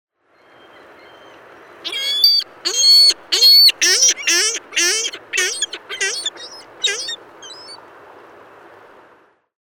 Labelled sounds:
Ring-billed Gull (Larus delawarensis)
- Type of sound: call
- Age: juvenile
- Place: Sand Point Park, Titusville, Brevard Co, Florida, United States
- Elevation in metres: 0
- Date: 2014-01-14 09:03
- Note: first winter bird calling, in roosting flock in park